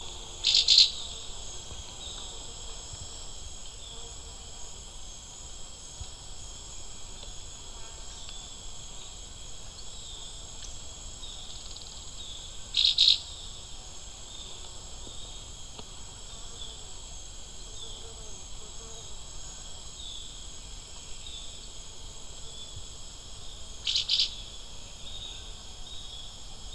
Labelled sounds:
Golden-sided Euphonia (Euphonia cayennensis)
- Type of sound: call
- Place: Presidente Figueiredo area, Amazonas, Brazil
- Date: 2006-07-18 09:00
- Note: ID certainty 100%. (Archiv. tape 392 side A track 4 seq. C)